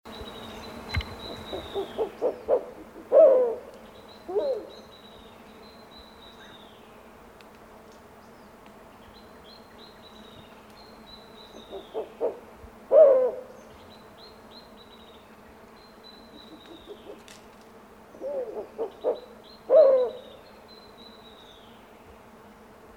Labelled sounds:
Rufous-banded Owl (Strix albitarsis)
- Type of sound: song
- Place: Bosque Cachil, Peru
- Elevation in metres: 2500
- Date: 2010-07-07 06:05
- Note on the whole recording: Two individuals dueting 15 min after playback. second individuals was off mic and distant in the recording